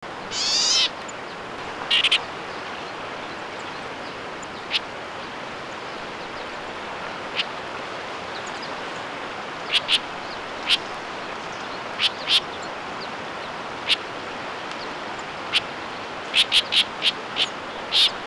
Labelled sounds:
House Wren (Troglodytes aedon)
- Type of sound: call
- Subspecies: musculus
- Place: Tambomachay - near Cusco city, Peru
- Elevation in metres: 3725
- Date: 2008-02-06 09:30